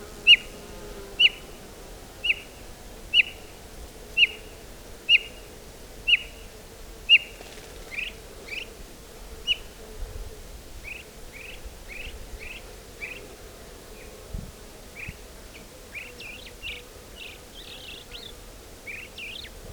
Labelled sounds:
Desert Lark (Ammomanes deserti)
- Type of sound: alarm call, flight call
- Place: south of Amerzgane, Province de Ouarzazate, Morocco
- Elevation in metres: 1300
- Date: 2014-02-20 12:07
- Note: First calls given sitting, last ones in flight